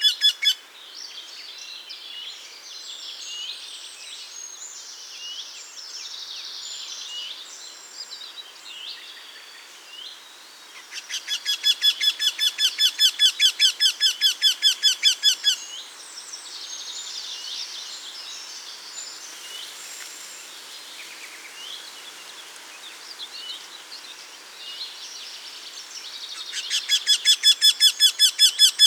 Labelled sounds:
Eurasian Wryneck (Jynx torquilla)
- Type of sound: song